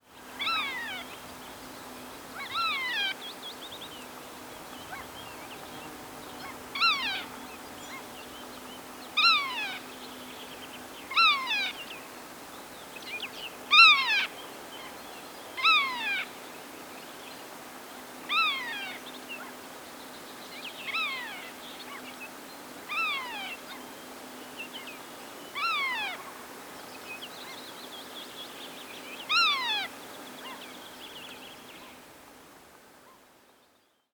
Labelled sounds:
Black-tailed Godwit (Limosa limosa)
- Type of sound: call
- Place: Liminka, Liminganlahti, Finland
- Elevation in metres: 0
- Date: 2022-05-23 09:20